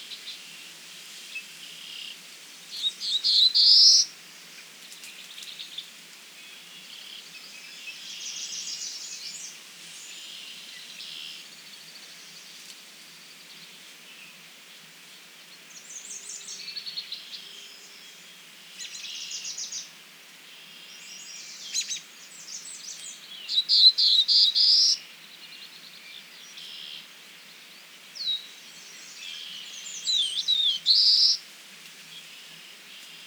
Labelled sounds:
Black-throated Blue Warbler (Setophaga caerulescens)
- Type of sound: song